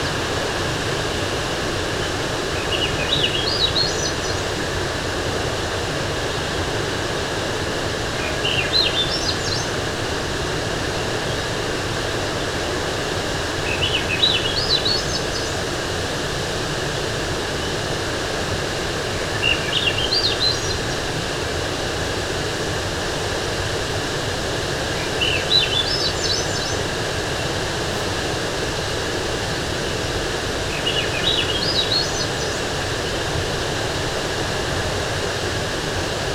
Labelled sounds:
Swainson's Thrush (Catharus ustulatus)
- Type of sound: song
- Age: adult
- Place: Changing Canyon Trail, Lamoille Canyon, Ruby Mountains Elko County, Nevada, United States
- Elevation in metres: 2500
- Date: 2021-07-11 08:30
- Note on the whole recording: Recording is normalized. Bird singing 2-4 meters up in an aspen tree. Aspen and willow woodland with a shrub understory